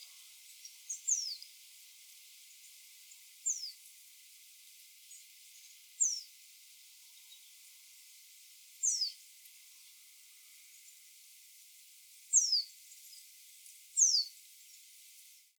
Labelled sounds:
Common Reed Bunting (Emberiza schoeniclus)
- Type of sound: call
- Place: La Puye, Vienne, Nouvelle-Aquitaine, France
- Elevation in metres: 110
- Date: 2020-10-26 11:00